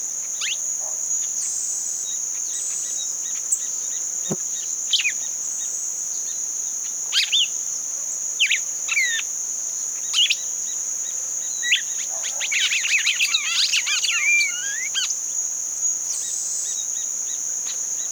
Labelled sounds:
Red-crested Cardinal (Paroaria coronata)
- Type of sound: call, song
- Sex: male
- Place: Jaguaruna, Santa Catarina, Brazil
- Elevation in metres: 10
- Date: 2016-03-19 13:30